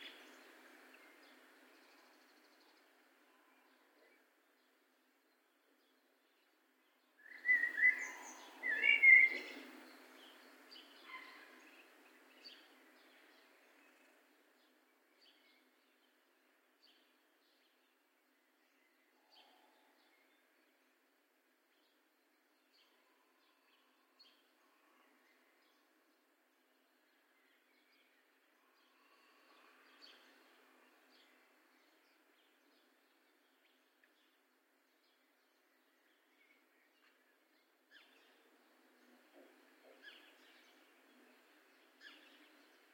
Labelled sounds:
Common Blackbird (Turdus merula)
- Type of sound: song